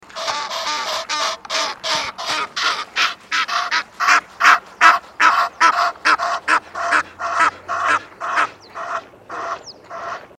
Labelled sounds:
Egyptian Goose (Alopochen aegyptiaca)
- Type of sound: call
- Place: Lake Beseka, Oromia, Ethiopia
- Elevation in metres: 950
- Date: 2015-12-12